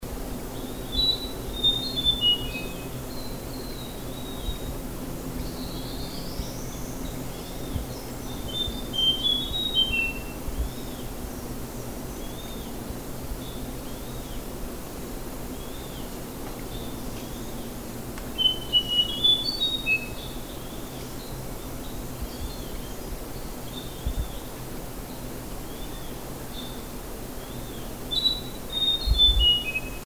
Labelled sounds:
Lesser Ground Robin (Amalocichla incerta)
- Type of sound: song
- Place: Yabohema, Baliem Valley, Papua, Indonesia
- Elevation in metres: 2700
- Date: 2008-08-11